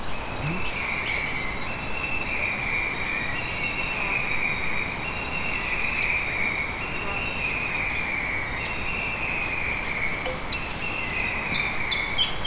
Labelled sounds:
Barred Long-tailed Cuckoo (Cercococcyx montanus)
- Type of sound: song
- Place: Vikongwa camp and general area, Ndundulu, Udzungwa Mts, Tanzania
- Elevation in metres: 1380
- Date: 2018-11-01 09:15